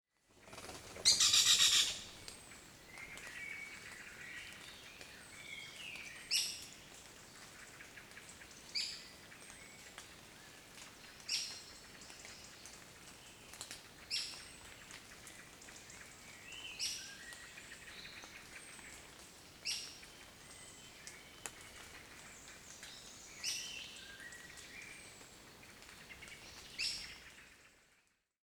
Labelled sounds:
Great Spotted Woodpecker (Dendrocopos major)
- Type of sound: call
- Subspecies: poelzami
- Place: Ziarat, Golestan Province, Iran
- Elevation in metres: 1000
- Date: 2022-04-26 17:15